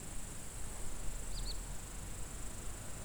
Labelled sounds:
Wood Sandpiper (Tringa glareola)
- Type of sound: nocturnal flight call
- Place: Gmina Dębica (near Gumniska), dębicki, Województwo podkarpackie, Poland
- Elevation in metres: 360
- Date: 2022-08-04 00:00